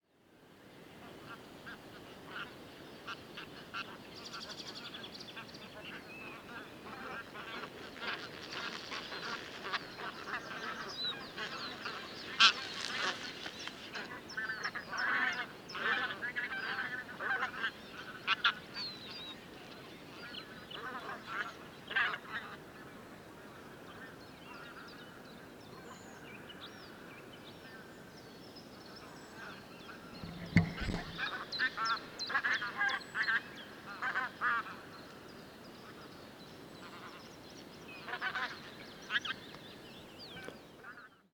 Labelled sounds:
Tundra Bean Goose (Anser serrirostris)
- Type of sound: flight call
- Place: Kärde, Jõgeva Parish, Jõgeva County, Estonia
- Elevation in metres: 90
- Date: 2023-04-25 11:00